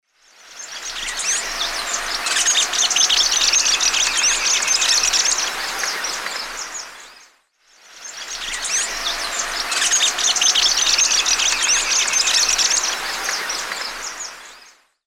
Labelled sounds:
Black Flowerpiercer (Diglossa humeralis)
- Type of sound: alarm call
- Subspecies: aterrima
- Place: Pichincha: Yanacocha, Volcán Pichincha, Ecuador
- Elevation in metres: 3500